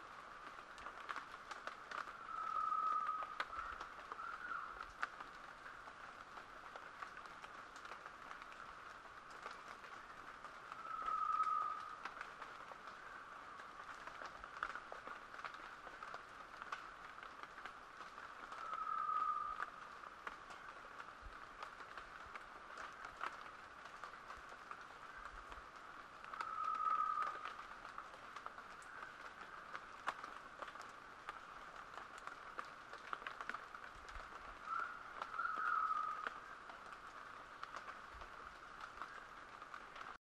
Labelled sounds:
Solitary Tinamou (Tinamus solitarius)
- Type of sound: song